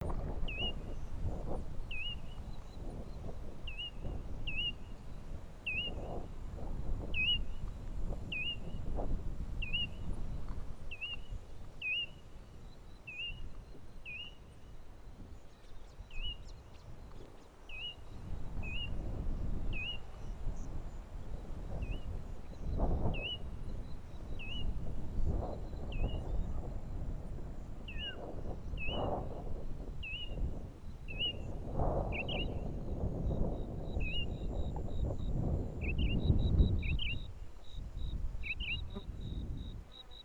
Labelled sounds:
Fülleborn's Longclaw (Macronyx fuelleborni)
- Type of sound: call
- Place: Choma, Southern, Zambia
- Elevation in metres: 1400
- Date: 2015-02-25 07:30